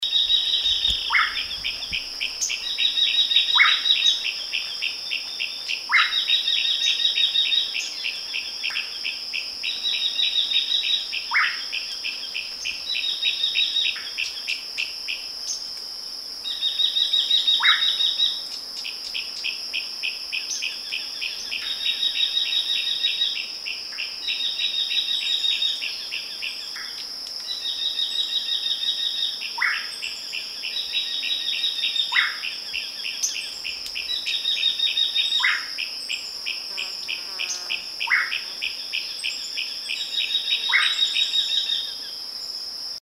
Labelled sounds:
Grey Apalis (Apalis cinerea)
- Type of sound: call, song
- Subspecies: cinerea
- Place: Mount Oku, Bamenda Highlands, Cameroon
- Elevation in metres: 2300
- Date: 2012-04-05
- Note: tried to cut out some of the Boubou call to make it less intrusive